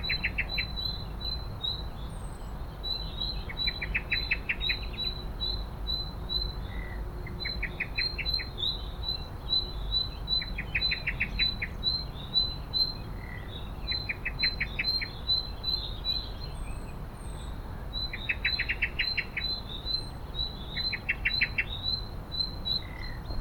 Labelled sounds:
Common Nightingale (Luscinia megarhynchos)